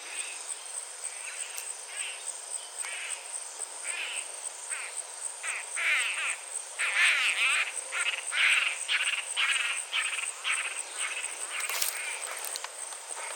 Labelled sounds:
Broad-billed Roller (Eurystomus glaucurus)
- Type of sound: flight call
- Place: Coagri, Quinhámel, Biombo, Guinea-Bissau
- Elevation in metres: 10
- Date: 2023-06-21 08:30
- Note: Editing: High-pass filter. Pair interacting while flying over